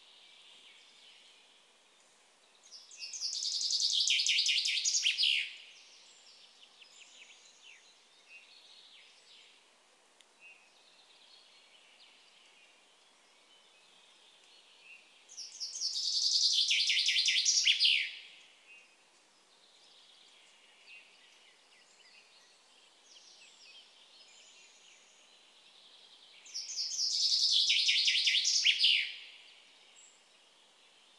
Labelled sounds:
Common Chaffinch (Fringilla coelebs)
- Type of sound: song